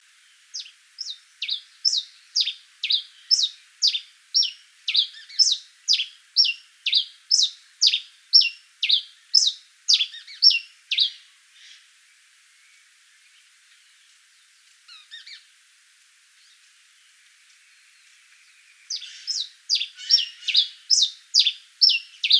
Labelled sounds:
Grey Pileated Finch (Coryphospingus pileatus)
- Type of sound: song
- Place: Santana do Riacho, Minas Gerais, Brazil
- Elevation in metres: 900
- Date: 2016-09-28 13:30